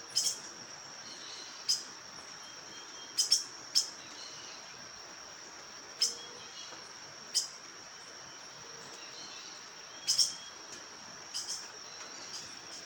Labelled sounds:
Blue-black Grosbeak (Cyanoloxia cyanoides)